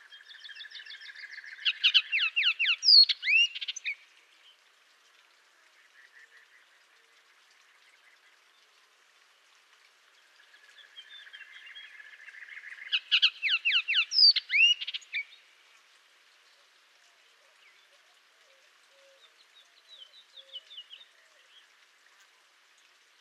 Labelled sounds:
Bullock's Oriole (Icterus bullockii)
- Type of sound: song